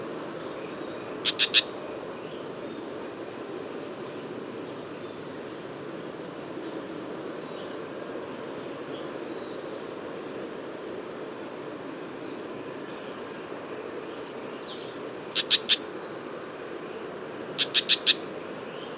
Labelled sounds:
Brown Shrike (Lanius cristatus)
- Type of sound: call
- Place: Jiji Township, Taiwan
- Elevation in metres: 240
- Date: 2020-09-18 08:00